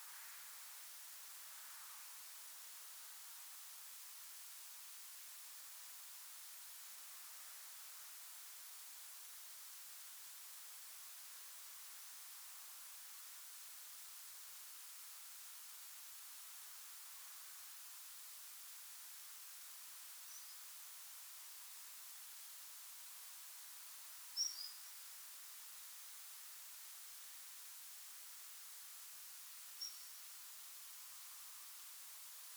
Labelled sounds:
Common Sandpiper (Actitis hypoleucos)
- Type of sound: nocturnal flight call